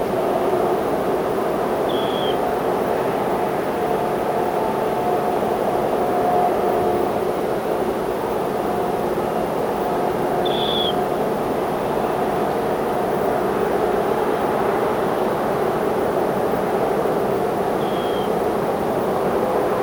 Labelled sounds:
Dunlin (Calidris alpina)
- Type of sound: nocturnal flight call
- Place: Saint-Rambert-d'Albon, Drôme, Auvergne-Rhône-Alpes, France
- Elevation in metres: 160
- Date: 2019-09-25 03:30